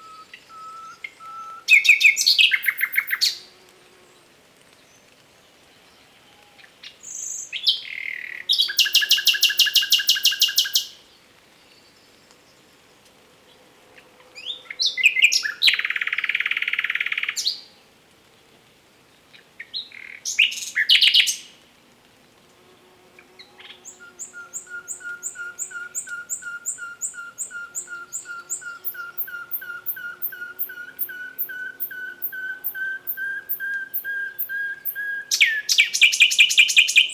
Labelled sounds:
Common Nightingale (Luscinia megarhynchos)
- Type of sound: song